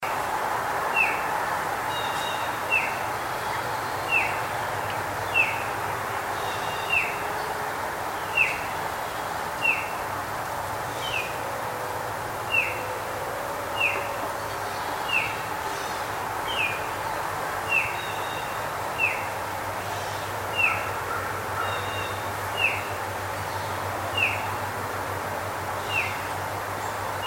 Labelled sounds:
Baltimore Oriole (Icterus galbula)
- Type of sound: song
- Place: Yard, Croton, New York, United States
- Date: 2015-06-25 09:30